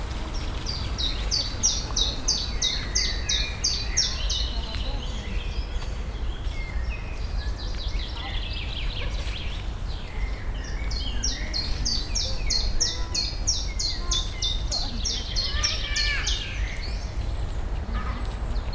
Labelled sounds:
Common Chiffchaff (Phylloscopus collybita)
- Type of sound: song
- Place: Palangos miesto savivaldybė (near Palanga), Palangos miesto savivaldybė, Klaipėda County, Lithuania
- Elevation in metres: 10
- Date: 2014-06-06 12:12